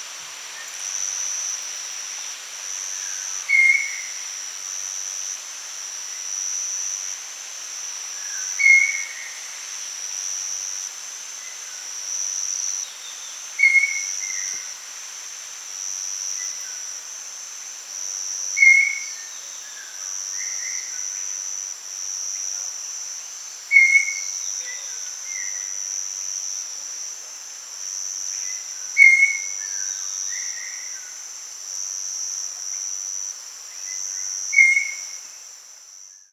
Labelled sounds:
Spotted Wood Kingfisher (Actenoides lindsayi)
- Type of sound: song